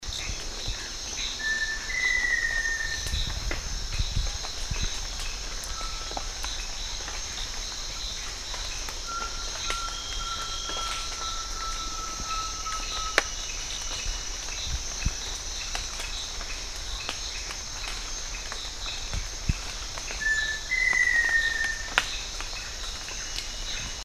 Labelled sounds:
Black-faced Antthrush (Formicarius analis)
- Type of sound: song
- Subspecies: analis
- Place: Itaituba, Para, Brazil
- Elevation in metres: 80
- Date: 2012-07-26 09:00